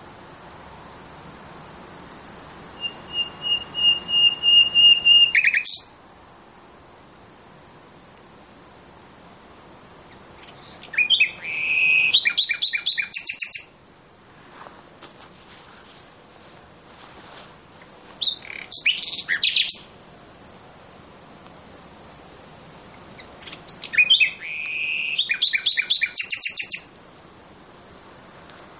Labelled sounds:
Common Nightingale (Luscinia megarhynchos)
- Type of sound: song